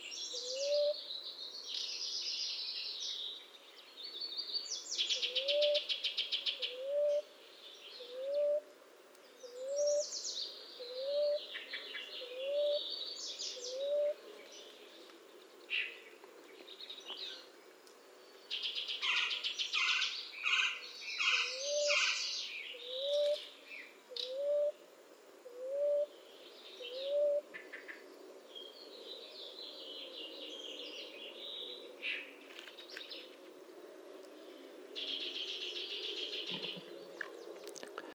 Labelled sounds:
Common Ground Dove (Columbina passerina)
- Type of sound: song